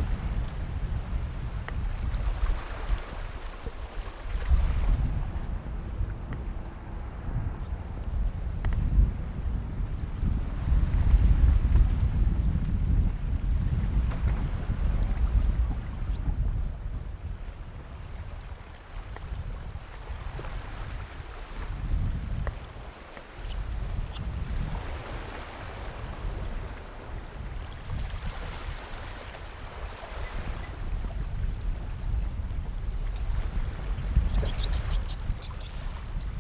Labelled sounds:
Purple Sandpiper (Calidris maritima)
- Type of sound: call